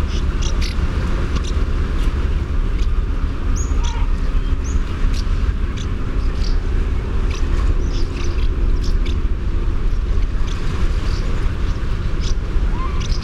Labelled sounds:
Common House Martin (Delichon urbicum)